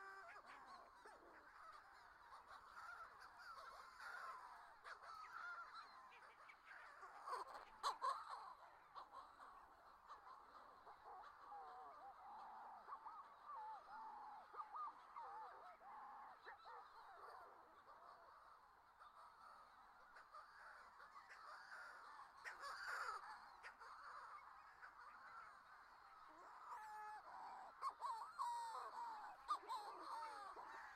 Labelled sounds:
Manx Shearwater (Puffinus puffinus)
- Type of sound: call